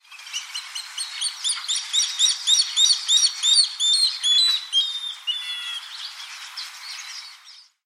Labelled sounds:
Water Thick-knee (Burhinus vermiculatus)
- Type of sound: call
- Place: Port Alfred, Eastern Cape, South Africa
- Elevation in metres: 0
- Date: 2017-08-08 14:28
- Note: Calling from an island in the middle of a pond